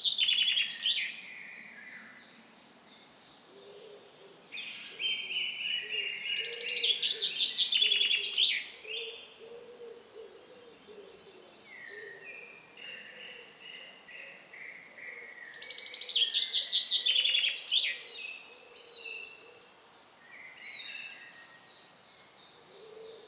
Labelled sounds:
Common Chaffinch (Fringilla coelebs)
- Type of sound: song